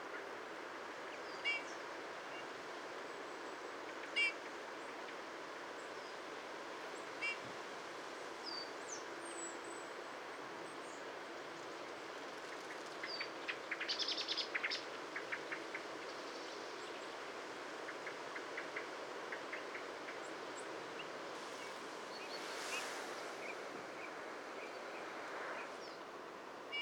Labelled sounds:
Eurasian Bullfinch (Pyrrhula pyrrhula)
- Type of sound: call